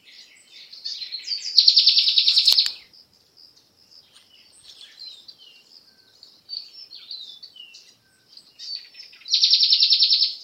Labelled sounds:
House Wren (Troglodytes aedon)
- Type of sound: song